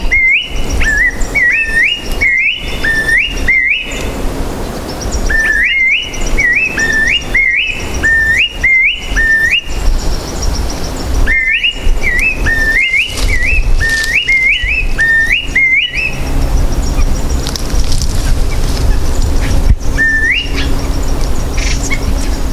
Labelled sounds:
Mount Victoria Babax (Pterorhinus woodi)
- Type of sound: song
- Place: Mount Victoria, Myanmar
- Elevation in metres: 2800
- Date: 2018-12-30 08:00
- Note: Birds singing from grass/shrub habitat